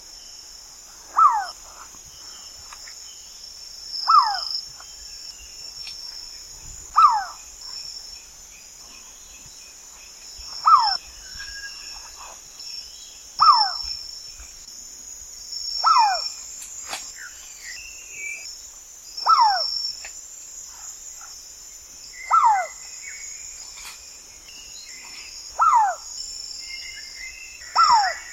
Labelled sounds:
Bornean Banded Pitta (Hydrornis schwaneri)
- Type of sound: song
- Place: Borneo Rainforest Lodge, Danum Valley, Sabah, Borneo, Malaysia
- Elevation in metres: 170
- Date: 2015-01-14 09:00